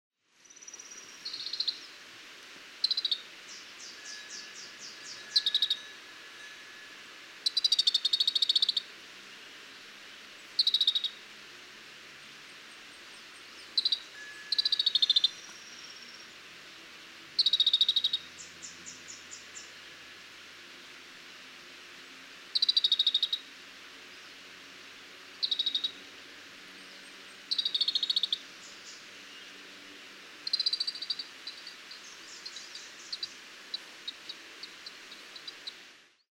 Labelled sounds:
Grey-capped Greenfinch (Chloris sinica)